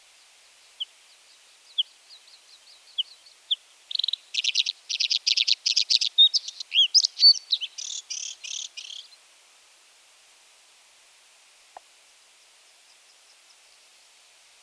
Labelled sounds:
Bluethroat (Luscinia svecica)
- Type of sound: song